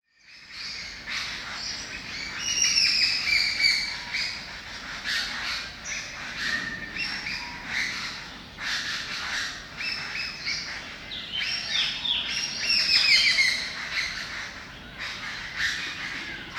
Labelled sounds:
Jungle Babbler (Argya striata)
- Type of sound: call
- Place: Bardiya National Park, Bardiya, Lumbini Province, Nepal
- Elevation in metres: 170
- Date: 2023-02-27 07:30